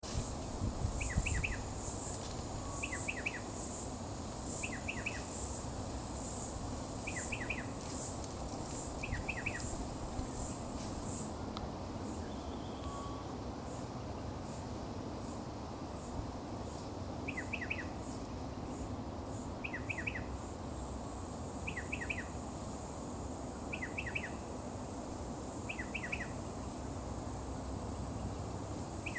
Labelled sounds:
Striated Pardalote (Pardalotus striatus)
- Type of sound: call, song
- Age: adult
- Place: Toohey Forest Park (near Nathan), Brisbane City, Queensland, Australia
- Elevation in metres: 90
- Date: 2021-03-13 14:30
- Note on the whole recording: Dry eucalypt forest, usual call or song? No modifications, full recording uploaded